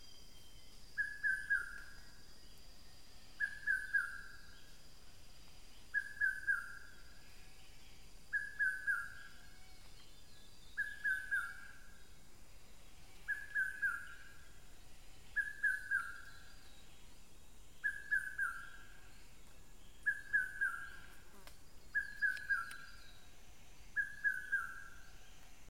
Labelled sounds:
Red-chested Cuckoo (Cuculus solitarius)
- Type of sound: song
- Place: Lompole, Bandundu, Mai-Ndombe, Congo (Democratic Republic)
- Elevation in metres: 360
- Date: 2022-12-13